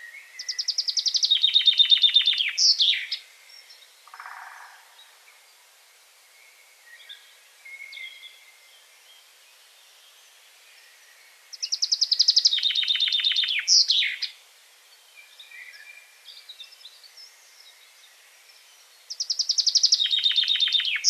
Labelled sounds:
Common Chaffinch (Fringilla coelebs)
- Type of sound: song